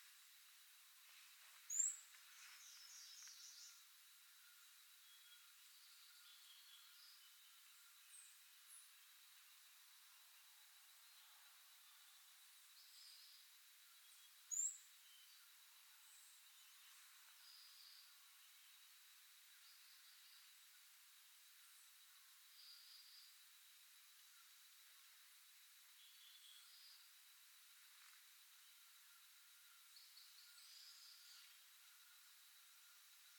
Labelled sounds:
Orange-breasted Fruiteater (Pipreola jucunda)
- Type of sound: call